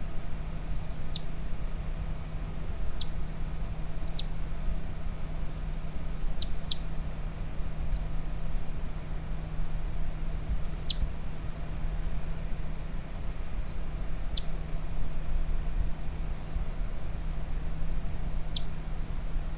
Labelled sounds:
Sedge Wren (Cistothorus stellaris)
- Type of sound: call